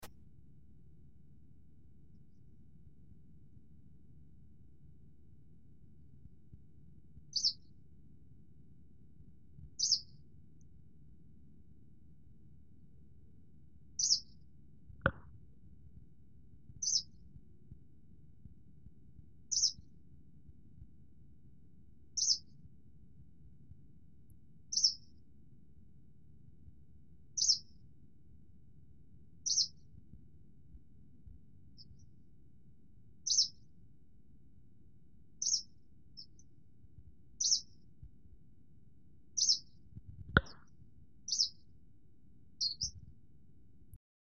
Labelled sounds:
Greenish Warbler (Phylloscopus trochiloides)
- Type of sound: call
- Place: India Dehradun, Dehradun, Uttarakhand, India
- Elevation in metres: 600
- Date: 2013-01-02 11:00